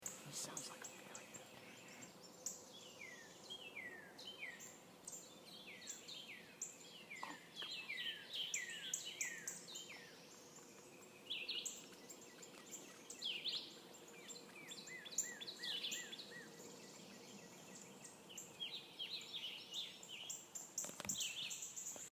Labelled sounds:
Scarlet Tanager (Piranga olivacea)
- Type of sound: song
- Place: Holly Springs, Marshall County, Mississippi, United States
- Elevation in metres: 140
- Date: 2015-04-14 08:30
- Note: Bird heard singing on Lake Loop Trail at Wall Doxey State Park. Near ravines